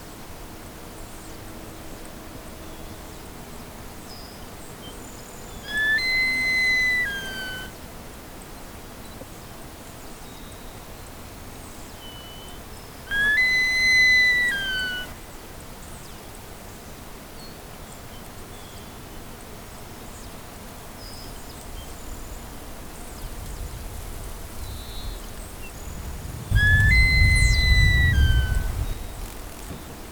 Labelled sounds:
Chaco Eagle (Buteogallus coronatus)
- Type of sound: song
- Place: Caçapava, São Paulo, Brazil
- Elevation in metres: 600
- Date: 2017-01-19 14:30